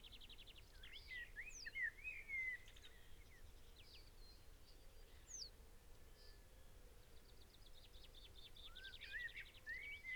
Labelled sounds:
Common Reed Bunting (Emberiza schoeniclus)
- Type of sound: song